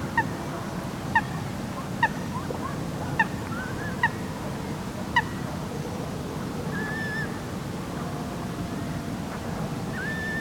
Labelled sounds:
Eurasian Coot (Fulica atra)
- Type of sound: begging call